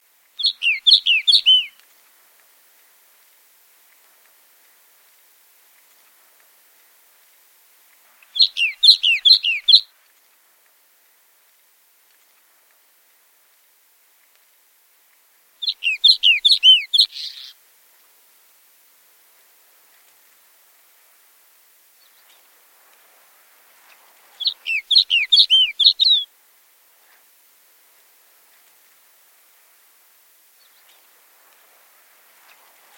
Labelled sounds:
Snow Bunting (Plectrophenax nivalis)
- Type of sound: song
- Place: Ailigas, Karigasniemi, Utsjoki, Lapland, Finland
- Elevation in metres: 500
- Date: 2012-06-05 07:00